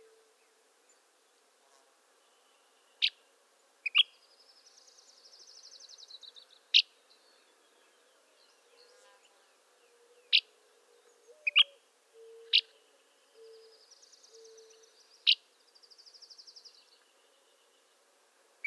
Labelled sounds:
Ash-throated Flycatcher (Myiarchus cinerascens)
- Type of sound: call